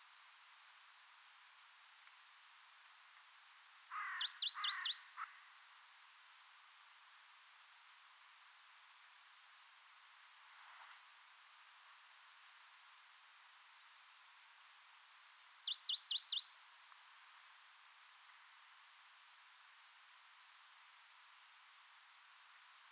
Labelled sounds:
Dusky Warbler (Phylloscopus fuscatus)
- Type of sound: song